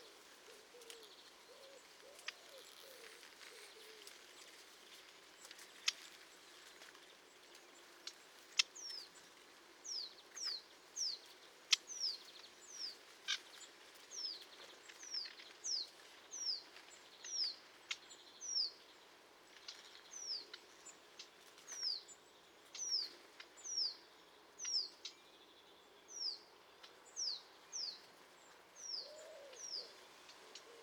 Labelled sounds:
Common Reed Bunting (Emberiza schoeniclus)
- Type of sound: alarm call